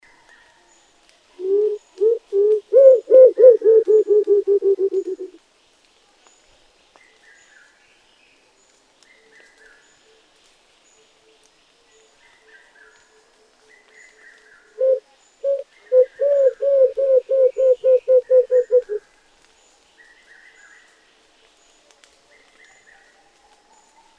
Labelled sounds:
Eastern Bronze-naped Pigeon (Columba delegorguei)
- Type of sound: song
- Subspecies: delegorguei
- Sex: male
- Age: adult
- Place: Dlinza Forest Aerial Boardwalk (near Eshowe), (South) Uthungulu DC, KwaZulu-Natal, South Africa
- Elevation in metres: 550
- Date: 2021-01-02 10:30